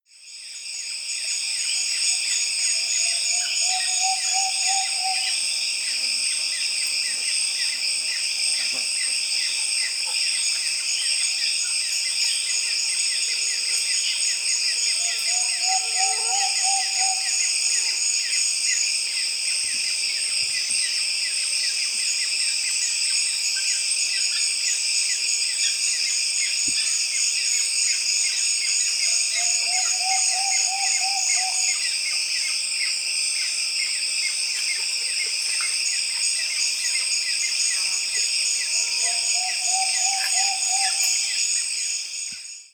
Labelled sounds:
Thrush-like Antpitta (Myrmothera campanisona)
- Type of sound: song
- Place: Roura, Beauséjour, French Guiana
- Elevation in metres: 110
- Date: 2019-12-25 17:30